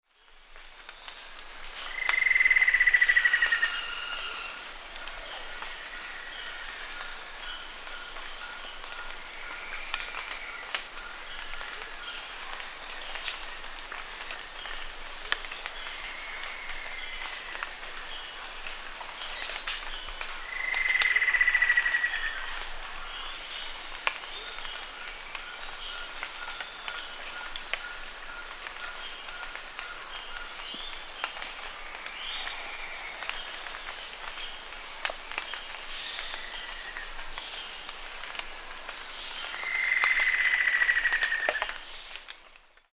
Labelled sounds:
Aripuana Antwren (Herpsilochmus stotzi)
- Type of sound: canto
- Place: Tabajara - Igarapé do Marmelo - MD do Machado, Brazil
- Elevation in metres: 100
- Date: 2018-07-04 07:50